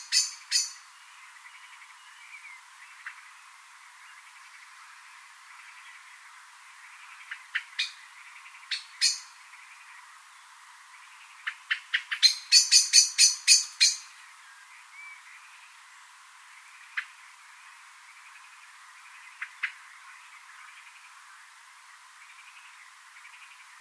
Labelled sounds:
Common Blackbird (Turdus merula)
- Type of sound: call